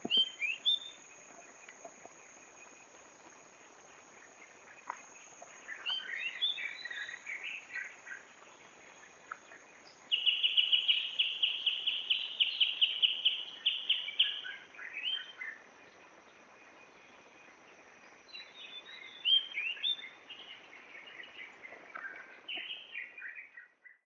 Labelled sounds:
Ansorge's Greenbul (Eurillas ansorgei)
- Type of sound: song
- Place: Quarry trail, Nr Rondo, Kakamega Forest, Kenya
- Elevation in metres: 1600
- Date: 2016-03-26 17:00
- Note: Dense undergrowth of secondary forest along trail edge